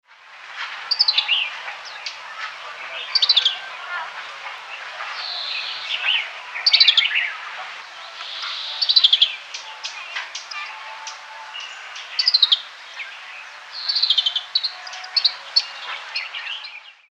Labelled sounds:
Black-headed Greenfinch (Chloris ambigua)
- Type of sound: call
- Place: Kalaw, Myanmar
- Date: 2006-12-25